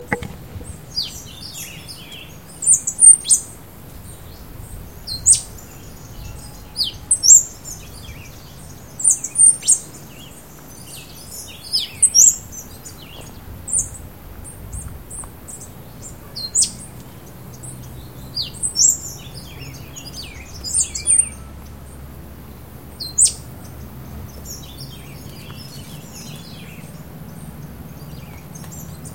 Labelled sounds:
Grey-browed Brushfinch (Arremon assimilis)
- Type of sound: song
- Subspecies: nigrifrons
- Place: pm Ecuador Cerro La Cruz o Pata Grande, Pinas, El Oro Province
- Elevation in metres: 1100
- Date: 2012-04-17